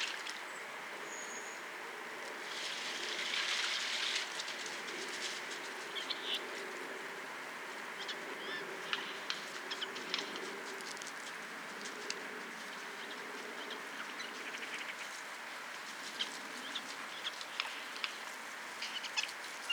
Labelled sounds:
Eurasian Jay (Garrulus glandarius)